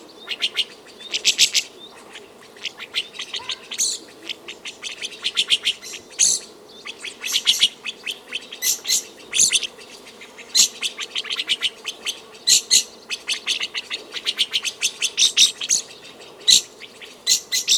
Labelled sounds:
Rosy Starling (Pastor roseus)
- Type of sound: begging call, call
- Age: adult, juvenile
- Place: Valensole, Alpes-de-Haute-Provence, Provence-Alpes-Côte d'Azur, France
- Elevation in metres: 600
- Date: 2020-07-13 19:17
- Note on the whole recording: Séquence de nourrissage